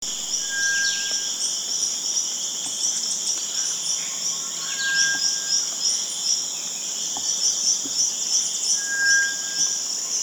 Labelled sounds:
Cinereous Tinamou (Crypturellus cinereus)
- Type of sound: song
- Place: Cujubim, Rondônia, Brazil
- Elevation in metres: 110
- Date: 2014-11-05 06:00
- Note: FCF1142 - Fonoteca Casa da Floresta